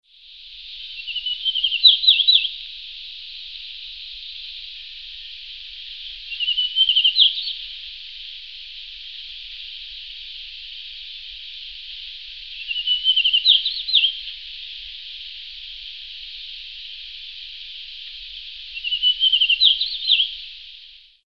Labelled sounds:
Lined Seedeater (Sporophila lineola)
- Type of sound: song
- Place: Clorinda, Formosa, Argentina
- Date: 1992-06-02